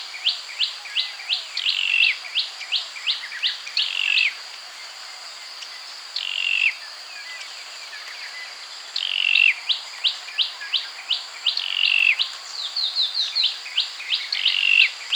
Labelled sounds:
Dark-necked Tailorbird (Orthotomus atrogularis)